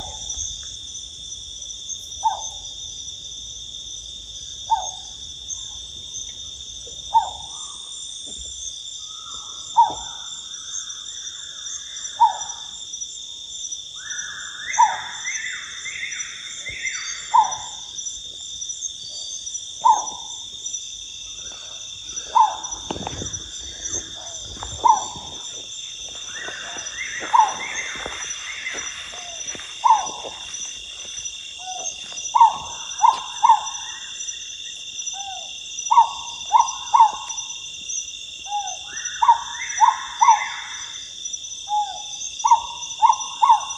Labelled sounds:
Luzon Hawk-Owl (Ninox philippensis)
- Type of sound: call
- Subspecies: philippensis
- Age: adult
- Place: Morong (near Subic Bay Freeport Zone), Bataan, Central Luzon, Philippines
- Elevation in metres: 90
- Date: 2024-02-29 18:30